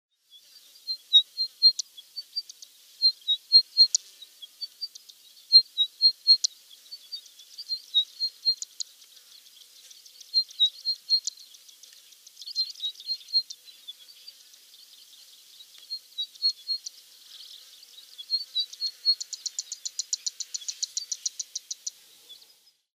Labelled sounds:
Cloud Cisticola (Cisticola textrix)
- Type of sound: song
- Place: Bontebok National Park, Swellendam, Western Cape, South Africa
- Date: 2017-09-29 09:30